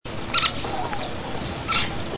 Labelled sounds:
Crimson-crested Woodpecker (Campephilus melanoleucos)
- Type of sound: call
- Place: Serrita, Serrita, Pernambuco, Brazil
- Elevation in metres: 420
- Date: 2009-04-19 09:30